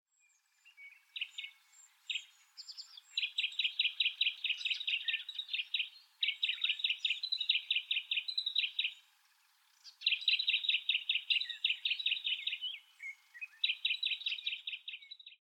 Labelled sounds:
Bar-throated Apalis (Apalis thoracica)
- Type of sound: call
- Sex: female, male
- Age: adult
- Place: City of Matlosana (near Klerksdorp), Southern DC, North West, South Africa
- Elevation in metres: 1400
- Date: 2022-04-03 07:00
- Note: Calling from well-developed Woodland against steep hill